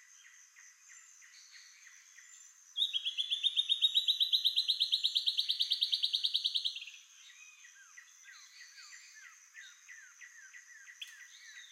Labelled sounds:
Silvered Antbird (Sclateria naevia)
- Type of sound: song